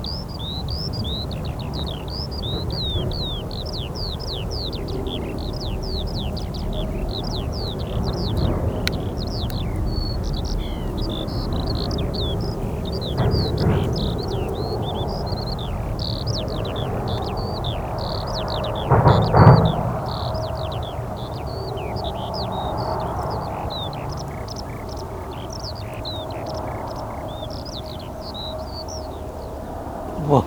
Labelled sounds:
Eurasian Skylark (Alauda arvensis)
- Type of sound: song